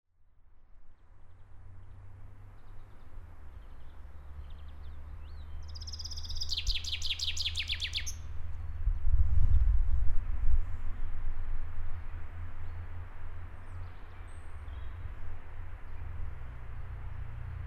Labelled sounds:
Common Chaffinch (Fringilla coelebs)
- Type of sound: song
- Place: Dojlidy Ponds, Białystok, Podlaskie Voivodeship, Poland
- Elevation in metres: 140
- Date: 2017-04-23 10:00
- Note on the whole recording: habitat: urban forest